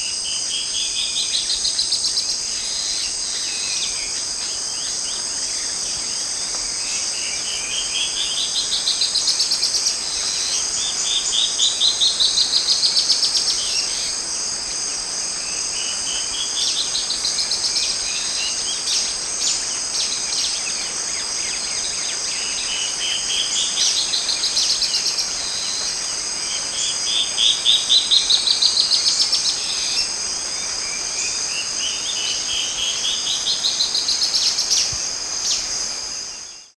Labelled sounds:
Dusky-throated Antshrike (Thamnomanes ardesiacus)
- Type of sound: song